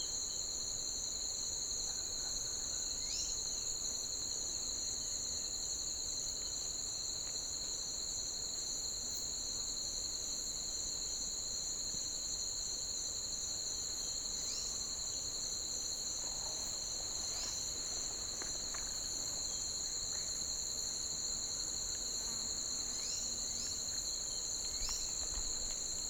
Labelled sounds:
Tagula White-eye (Zosterops meeki)